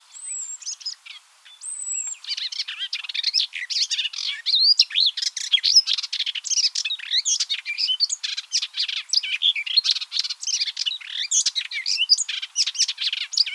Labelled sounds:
Melodious Warbler (Hippolais polyglotta)
- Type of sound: song
- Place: Anché, Vienne, Nouvelle-Aquitaine, France
- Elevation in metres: 130
- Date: 2020-05-04 12:22